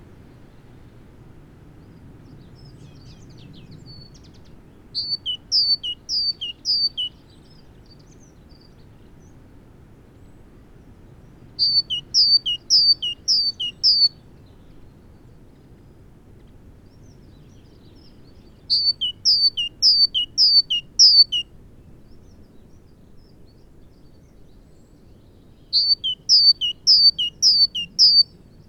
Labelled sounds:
Great Tit (Parus major)
- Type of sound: song